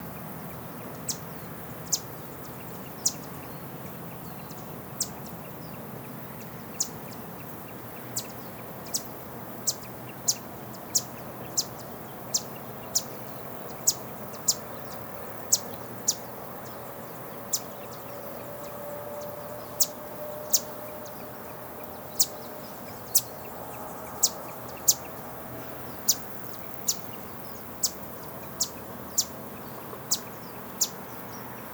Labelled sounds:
American Yellow Warbler (Setophaga aestiva)
- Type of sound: call
- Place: Fort Lowell Park (near Tucson), Pima County, Arizona, United States
- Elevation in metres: 750
- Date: 2023-07-07 06:30